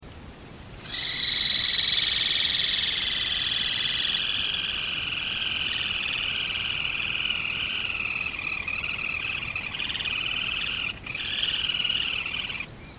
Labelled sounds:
Rufous-sided Crake (Laterallus melanophaius)
- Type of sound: duet, song
- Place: Banhado do Maçarico region, Rio Grande, Rio Grande do Sul, Brazil
- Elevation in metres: 2
- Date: 2012-02-07 12:00
- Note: After playback; in bulrush-sawgrass marsh